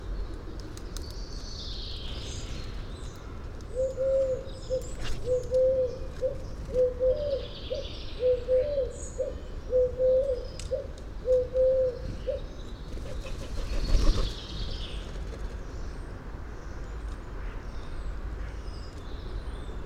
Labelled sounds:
Eurasian Collared Dove (Streptopelia decaocto)
- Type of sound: song
- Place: Ireland (near Cobh), Cork, County Cork, Ireland
- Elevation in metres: 30
- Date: 2021-02-06 9:00
- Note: Passively-recorded with a Dodotronic Hi-Sound Stereo Parabola + Olympus LS-12 recorder, set to record throughout the day, pointing at a bird feeding station in a privately-owned garden